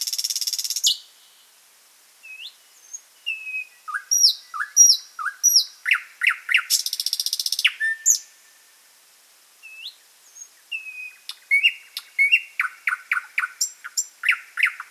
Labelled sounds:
Thrush Nightingale (Luscinia luscinia)
- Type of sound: song